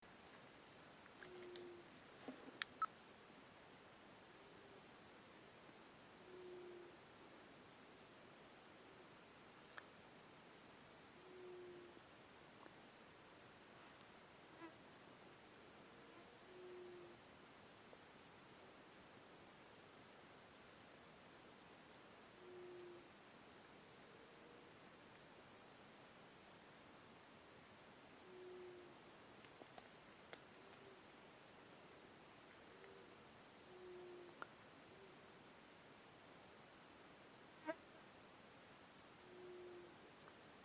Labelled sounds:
Grey-fronted Dove (Leptotila rufaxilla)
- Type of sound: song
- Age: adult
- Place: Fazenda São Miguel, Itajá, Goiás, Brazil
- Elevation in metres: 550
- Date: 2024-01-20 11:16
- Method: in the hand